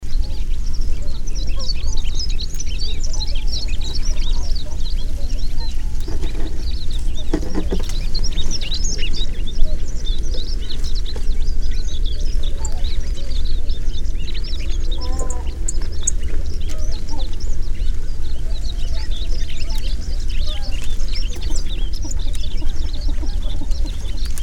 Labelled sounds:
Yellow-throated Bunting (Emberiza elegans)
- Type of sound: call, song
- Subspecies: elegans
- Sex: female, male
- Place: Taejongdae Park, Busan, South Korea
- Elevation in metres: 70
- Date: 2014-02-06 08:00
- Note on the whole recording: Small flock of birds calling and male singing subsong or plastic song